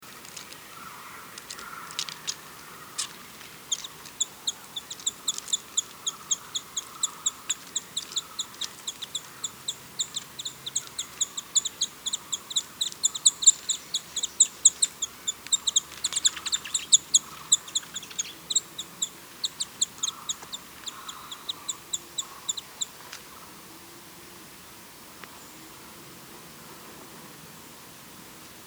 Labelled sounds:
Strong-billed Honeyeater (Melithreptus validirostris)
- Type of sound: call
- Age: adult
- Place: Sheffield, Kentish Council, Tasmania, Australia
- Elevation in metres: 340
- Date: 2020-06-24 09:30
- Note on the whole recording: 2 birds chasing each other